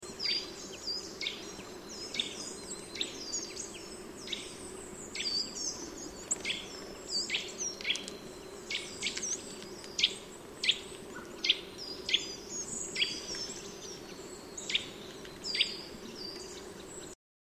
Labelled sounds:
Eurasian Nuthatch (Sitta europaea)
- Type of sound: call
- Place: Prémillieu, Ain, Auvergne-Rhône-Alpes, France
- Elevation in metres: 900
- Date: 2017-10-14 10:00